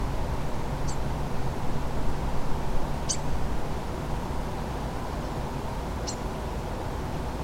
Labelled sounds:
Common Starling (Sturnus vulgaris)
- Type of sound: flight call
- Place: Great Britain (near Hemel Hempstead), Hertfordshire, England, United Kingdom
- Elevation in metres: 100
- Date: 2020-10-15 07:34
- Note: Recorded on a Tascam DR-05X recorder